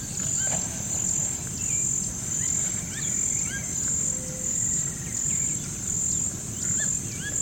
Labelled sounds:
Spot-backed Antwren (Herpsilochmus dorsimaculatus)
- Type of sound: song
- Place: Puerto Santander, Amazonas, Colombia
- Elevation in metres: 150
- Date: 2019-08-17 08:09